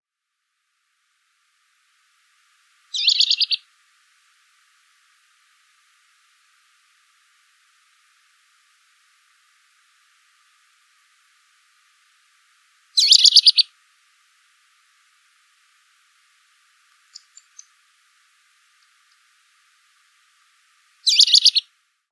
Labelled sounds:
White-backed Mousebird (Colius colius)
- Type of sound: call
- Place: City of Matlosana, Southern DC, North West, South Africa
- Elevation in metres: 1400
- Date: 2020-07-28 15:00